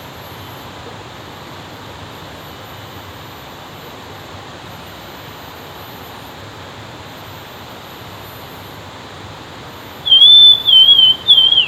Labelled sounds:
Grey-headed Babbler (Stachyris poliocephala)
- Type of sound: song